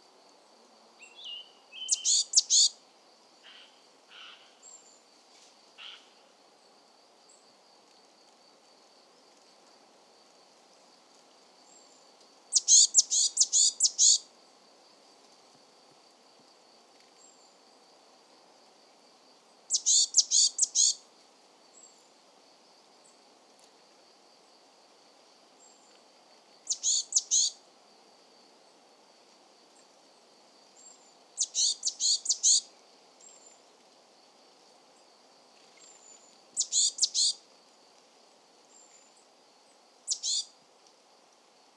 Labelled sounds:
Eurasian Blue Tit (Cyanistes caeruleus)
- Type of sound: call